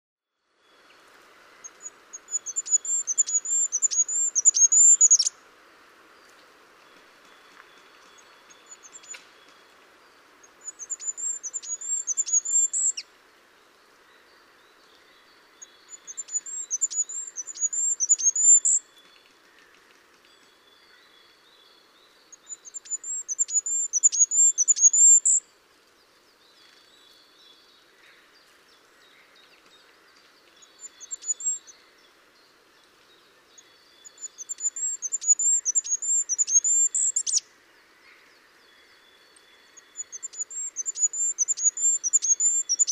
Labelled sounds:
Goldcrest (Regulus regulus)
- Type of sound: song
- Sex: male
- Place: Gmina Krasnopol (near Gremzdy Polskie), sejneński, podlaskie, Poland
- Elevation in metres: 150
- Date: 2018-04-08 18:10